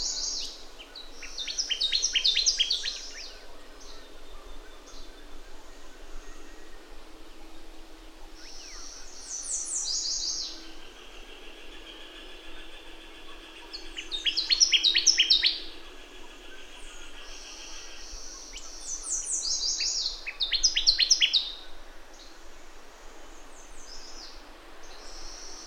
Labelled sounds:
Connecticut Warbler (Oporornis agilis)
- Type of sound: song